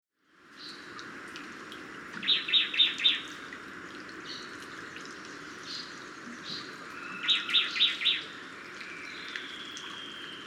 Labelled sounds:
Mangrove Vireo (Vireo pallens)
- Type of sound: song
- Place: Tarcoles mangroves, Puntarenas, Costa Rica
- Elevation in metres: 0
- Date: 2010-03-23 17:05
- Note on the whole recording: (Background: Mangrove Black Hawk, Mangrove Warbler)